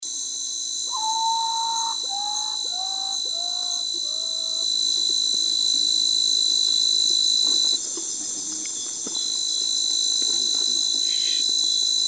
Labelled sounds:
Common Potoo (Nyctibius griseus)
- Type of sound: song
- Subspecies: griseus
- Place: Parque Nacional da Amazônia, Brazil
- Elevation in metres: 50
- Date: 2000-09-04 18:16
- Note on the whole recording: Terra firme forest. After whistled imitation